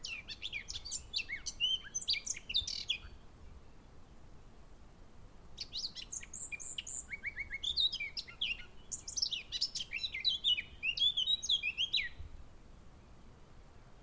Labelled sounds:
Eurasian Blackcap (Sylvia atricapilla)
- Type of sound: song